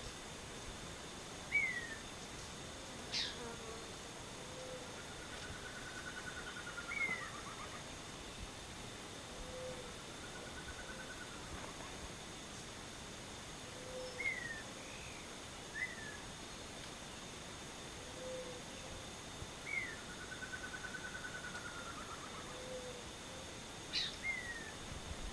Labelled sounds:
White-bearded Manakin (Manacus manacus)
- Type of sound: call